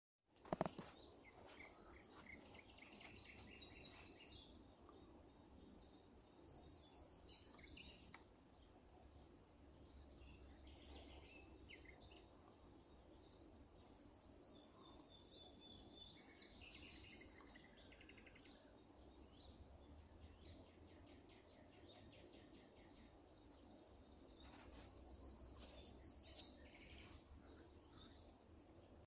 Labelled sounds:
Western Bonelli's Warbler (Phylloscopus bonelli)
- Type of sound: song
- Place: Selva (near Santa Coloma de Farners), Girona, Catalunya, Spain
- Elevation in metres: 170
- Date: 2015-05-28 10:00
- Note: Do you know this species? Thanks